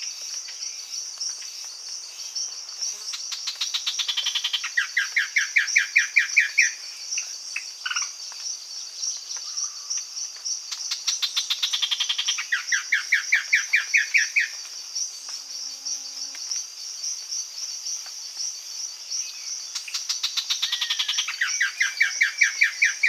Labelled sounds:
Chattering Gnatwren (Ramphocaenus sticturus)